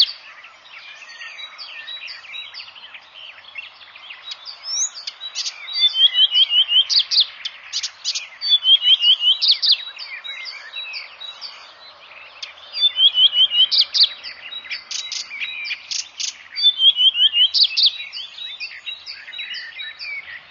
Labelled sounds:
Blyth's Reed Warbler (Acrocephalus dumetorum)